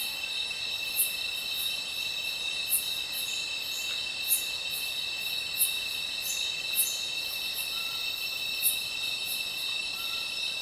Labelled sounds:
Sunda Scops Owl (Otus lempiji)
- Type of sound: song